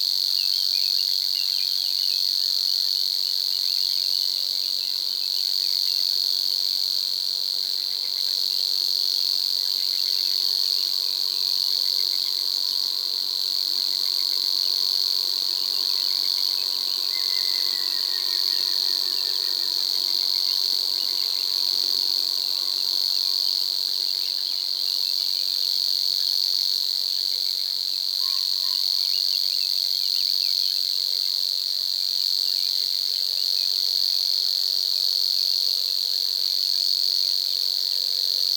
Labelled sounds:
Savi's Warbler (Locustella luscinioides)